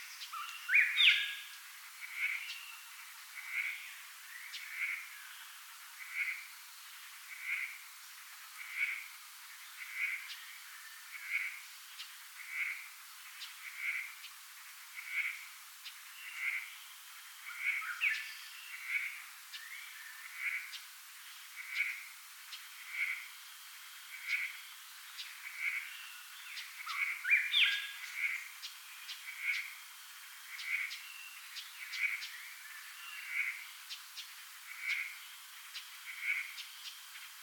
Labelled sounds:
Dark Batis (Batis crypta)
- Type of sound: call